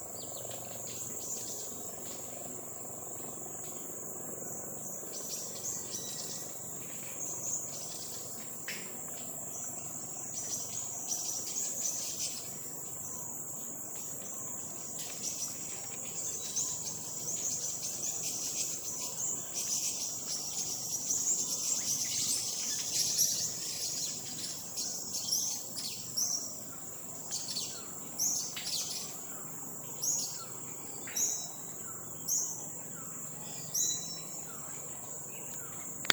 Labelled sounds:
Orange-breasted Fig Parrot (Cyclopsitta gulielmitertii)